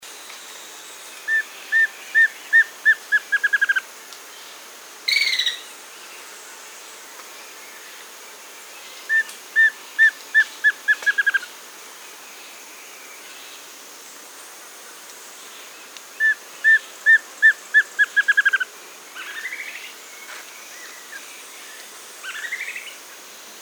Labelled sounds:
Plain Antvireo (Dysithamnus mentalis)
- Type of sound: call, song
- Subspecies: mentalis
- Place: Reserva Volta Velha, Itapoá, SC, Brazil
- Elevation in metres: 10
- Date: 2002-12-01 09:31
- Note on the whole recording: Coastal white sand forest. Songs followed by calls, probably by a pair. Only male seen